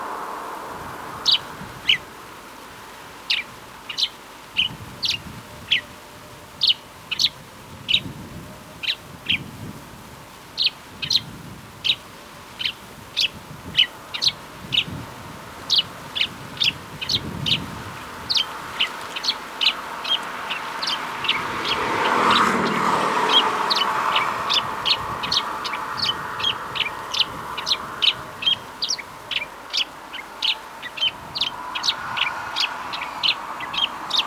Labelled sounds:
Yellow-throated Sparrow (Gymnoris xanthocollis)
- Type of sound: song
- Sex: male
- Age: adult
- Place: Birecik, Şanlıurfa, Turkey
- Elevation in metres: 750
- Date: 2023-05-10 07:00